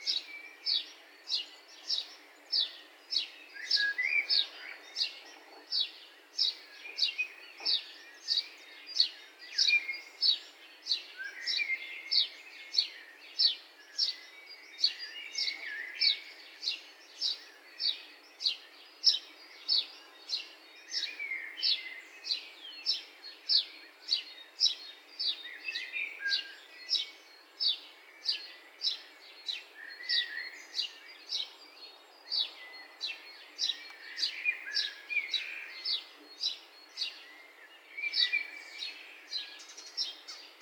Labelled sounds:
House Sparrow (Passer domesticus)